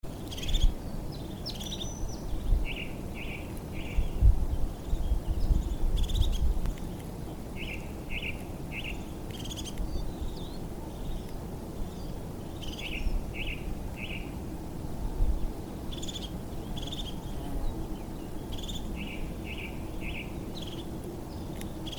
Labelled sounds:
European Crested Tit (Lophophanes cristatus)
- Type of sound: alarm call
- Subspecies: mitratus
- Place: Bagnes, Valais, Switzerland
- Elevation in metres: 1600
- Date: 2012-05-20 09:00